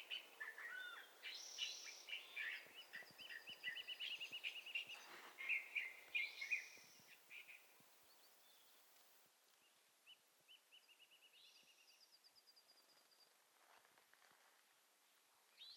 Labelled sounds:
California Thrasher (Toxostoma redivivum)
- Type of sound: song